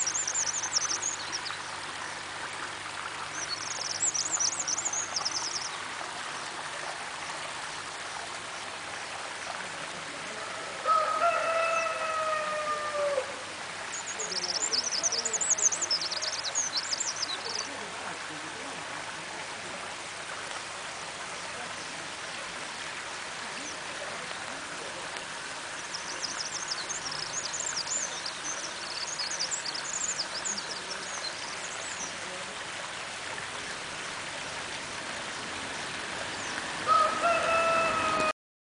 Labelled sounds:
Eurasian Wren (Troglodytes troglodytes)
- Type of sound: song